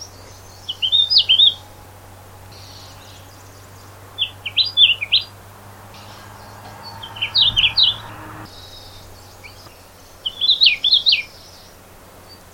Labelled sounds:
Bianchi's Warbler (Phylloscopus valentini)
- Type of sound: song
- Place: Balang Shan Pass, Sichuan, China
- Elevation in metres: 4500
- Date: 2015-06-06 09:00